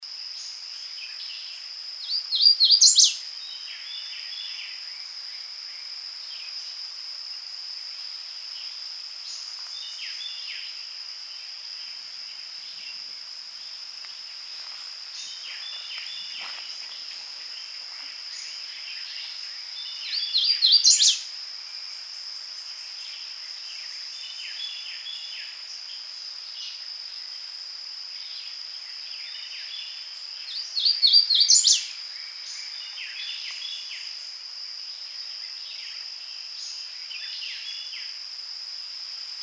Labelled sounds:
Hooded Warbler (Setophaga citrina)
- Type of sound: song
- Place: Sherbourne NWR, Whiskey Bay Rd, Iberville Par., LA, United States
- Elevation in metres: 10
- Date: 2012-04-07 10:20
- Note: Natural song from an adult male perched about 4m up in flooded second growth bottomland forest